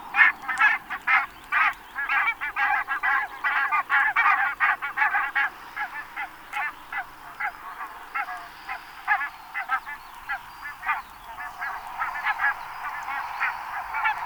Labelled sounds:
Barnacle Goose (Branta leucopsis)
- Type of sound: flight call